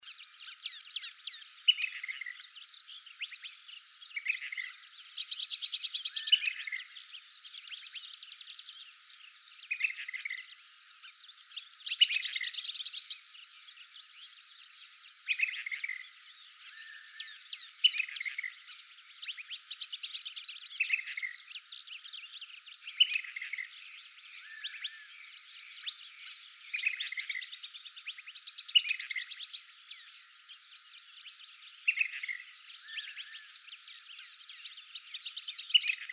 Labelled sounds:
Ash-throated Flycatcher (Myiarchus cinerascens)
- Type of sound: dawn song
- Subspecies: cinerascens
- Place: Portal, Arizona, United States
- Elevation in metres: 1400
- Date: 2012-07-25 04:59